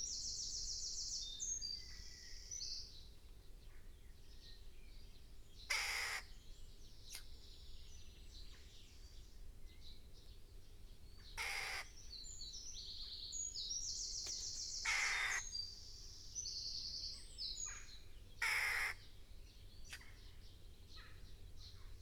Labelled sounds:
Western Jackdaw (Coloeus monedula)
- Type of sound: call